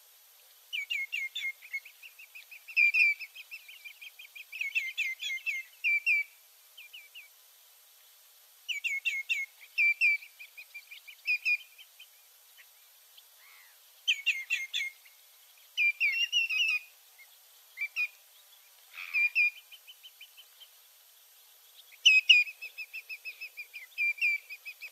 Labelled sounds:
Common Greenshank (Tringa nebularia)
- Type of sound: call